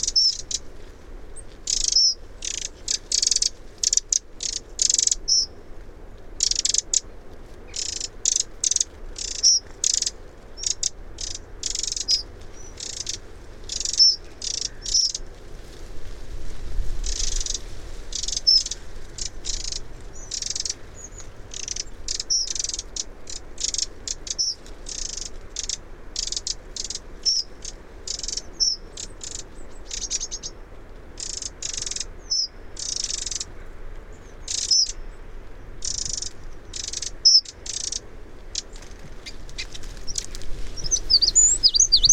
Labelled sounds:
Eurasian Wren (Troglodytes troglodytes)
- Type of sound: alarm call